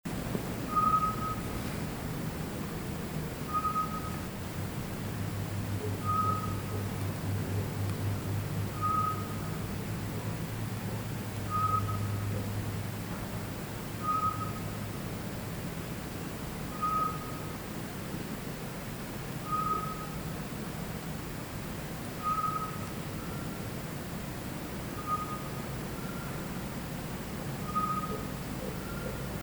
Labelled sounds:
Eurasian Scops Owl (Otus scops)
- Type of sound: call
- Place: Montalegre e Padroso (near Montalegre), Montalegre, Vila Real, Portugal
- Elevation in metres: 950
- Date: 2014-05-03 21:00